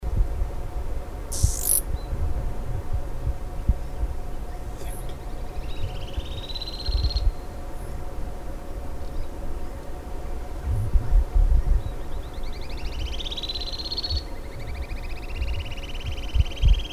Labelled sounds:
White-chinned Thistletail (Asthenes fuliginosa)
- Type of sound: call
- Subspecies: fuliginosa
- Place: Paramo de Villapinzon (Cundinamarca), Colombia
- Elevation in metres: 2800
- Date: 2008-09-27 07:00